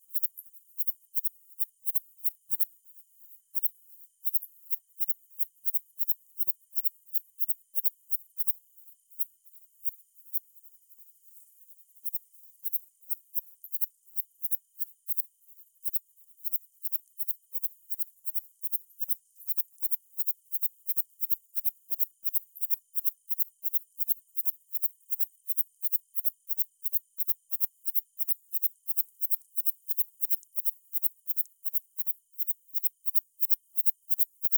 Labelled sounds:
Platycleis intermedia
- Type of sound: calling song